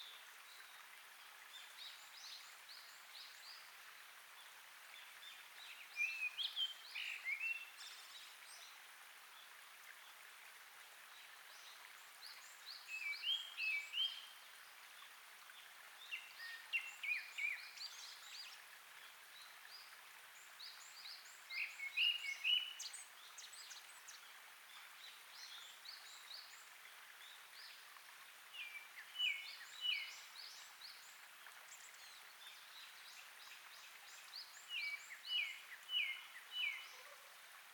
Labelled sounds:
Japanese Thrush (Turdus cardis)
- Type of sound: song